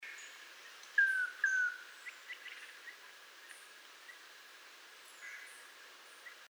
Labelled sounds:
Long-tailed Manakin (Chiroxiphia linearis)
- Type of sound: call
- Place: Canada Honda, near El Triunfo, Chiapas, Mexico
- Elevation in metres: 1300
- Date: 2015-03-27 10:19
- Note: not seen; excerpted from Chlorophonia recording, ID presumed